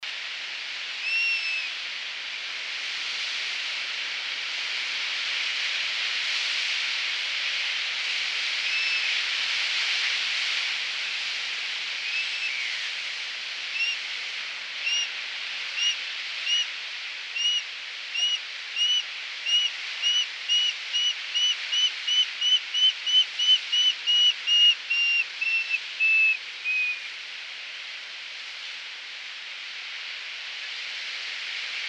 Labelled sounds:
Water Thick-knee (Burhinus vermiculatus)
- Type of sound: call
- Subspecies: vermiculatus
- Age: adult
- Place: Stony Point, Betty's Bay, Western Cape, South Africa
- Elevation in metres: 0
- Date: 2019-10-19 11:16
- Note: Two on the beach behind all the larger rocks. Only one bird calling